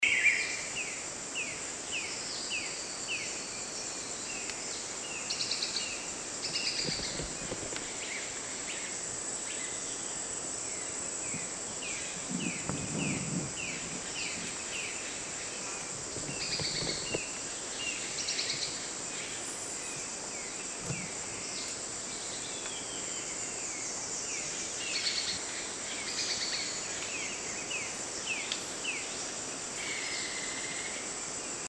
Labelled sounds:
Ihering's Antwren (Myrmotherula iheringi)
- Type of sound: song
- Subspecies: iheringi
- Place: Maues, state of Amazonas, Brazil
- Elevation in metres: 100
- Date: 2009-02-27 07:30
- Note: in a mixed flock. similar to the song of M. sclateri, which is in the same recording, but longer